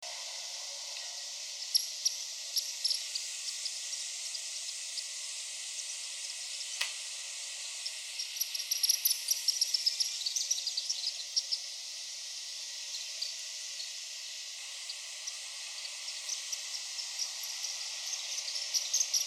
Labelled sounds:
Sick's Swift (Chaetura meridionalis)
- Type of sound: flight call
- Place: Monte Alegre, Telêmaco Borba, Paraná, Brazil
- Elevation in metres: 850
- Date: 2018-03-21 15:00
- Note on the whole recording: FCF2368 - Fonoteca Casa da Floresta